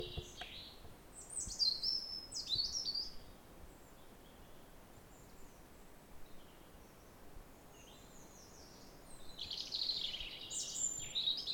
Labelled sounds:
European Robin (Erithacus rubecula)
- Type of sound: song
- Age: adult
- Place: Isle of Rum, Scotland, United Kingdom
- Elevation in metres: 10
- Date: 2021-03-18 09:45